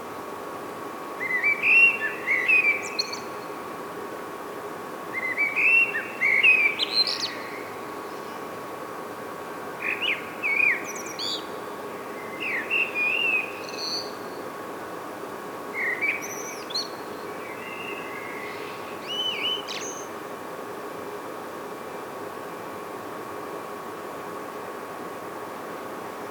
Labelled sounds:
Common Blackbird (Turdus merula)
- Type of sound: song